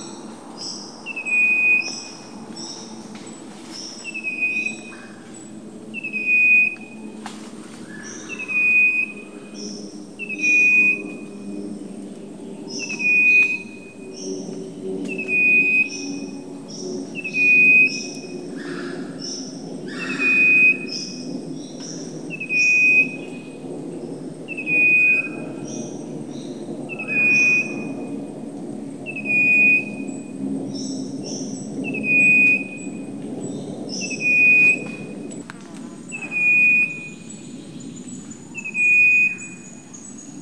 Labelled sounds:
Striped Wren-Babbler (Kenopia striata)
- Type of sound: song